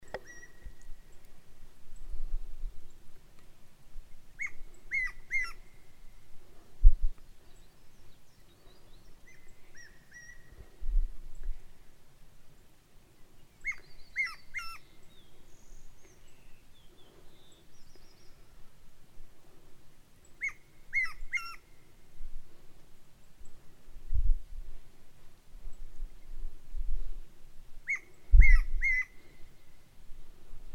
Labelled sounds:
Tawny Antpitta (Grallaria quitensis)
- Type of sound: song
- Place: Murillo, Tolima, Colombia
- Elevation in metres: 3800
- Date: 2015-04-04 08:30
- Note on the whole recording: Se grabaron dos individuos uno a 2m de distacia y otro a aproximadamente 60 m de distancia